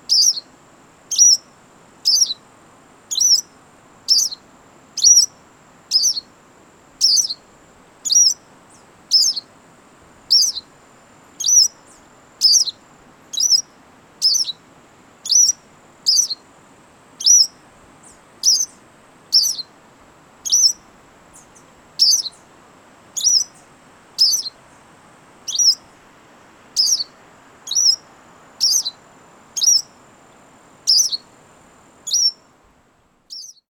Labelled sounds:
Tepui Wren (Troglodytes rufulus)
- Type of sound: song